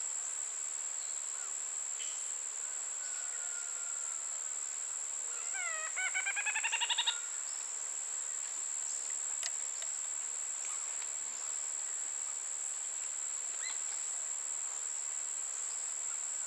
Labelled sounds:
Little Cuckoo (Coccycua minuta)